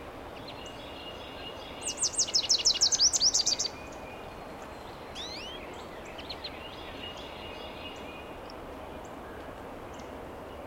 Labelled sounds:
American Goldfinch (Spinus tristis)